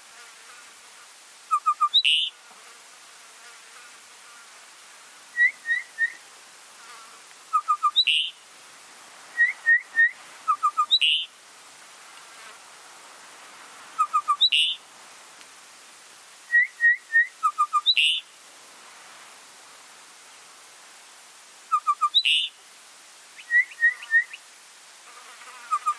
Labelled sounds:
Bokmakierie (Telophorus zeylonus)
- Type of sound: call